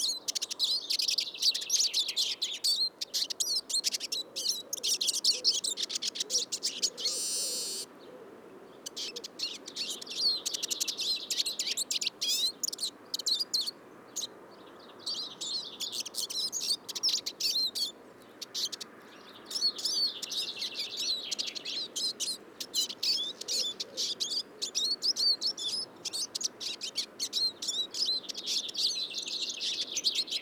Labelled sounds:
Eurasian Siskin (Spinus spinus)
- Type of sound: song